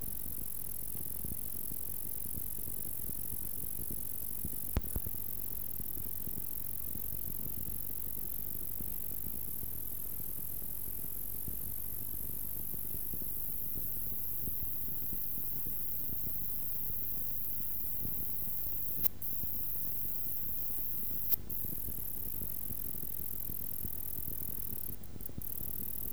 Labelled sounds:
Large Saw-tailed Bush-cricket (Polysarcus denticauda)
- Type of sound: calling song
- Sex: male
- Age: adult
- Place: Dalmatien, Berge bei Rijeka, Croatia
- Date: 1986-06-15
- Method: studio recording
- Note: Filename: pyde8611_125.wav; light: position-detection lamp plus extra lamp; tape no.: R86-2; Thermometertemp. 37, Luft 27; Mikroentfernung 10 cm